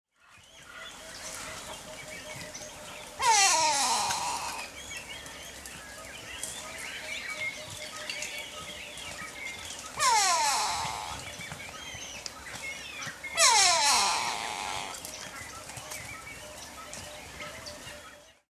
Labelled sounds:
Grey Go-away-bird (Crinifer concolor)
- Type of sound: call
- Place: Kafue National Park, Zambia
- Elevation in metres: 1100
- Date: 2023-08-22 07:30